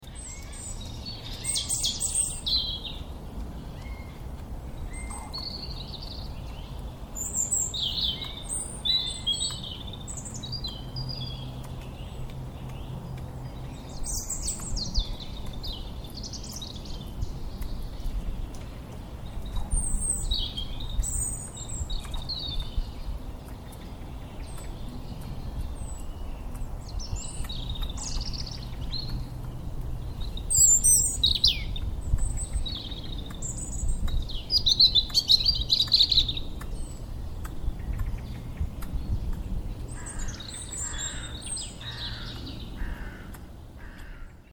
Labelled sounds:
European Robin (Erithacus rubecula)
- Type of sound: song
- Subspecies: rubecula
- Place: Vesancy, Ain, France
- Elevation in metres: 700
- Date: 2012-03-17 9:30